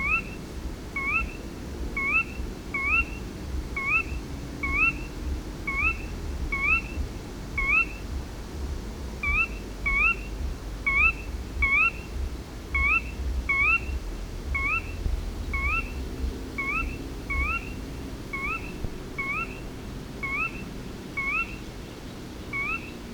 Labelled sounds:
Sora (Porzana carolina)
- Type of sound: song